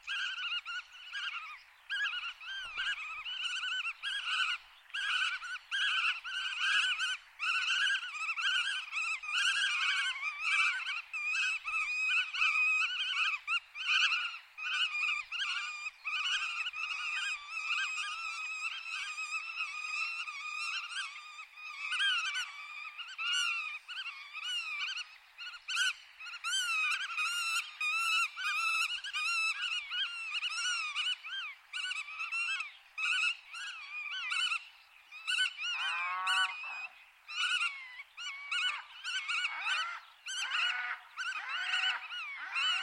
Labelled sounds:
Black-tailed Godwit (Limosa limosa)